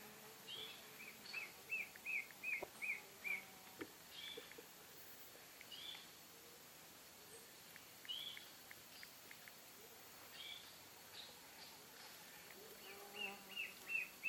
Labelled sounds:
Rufous-capped Nunlet (Nonnula ruficapilla)
- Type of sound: song
- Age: adult
- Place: Sinop, Mato Grosso, Estrada Clotilde, Brazil
- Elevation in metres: 380
- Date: 2022-09-17 6:52
- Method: in the hand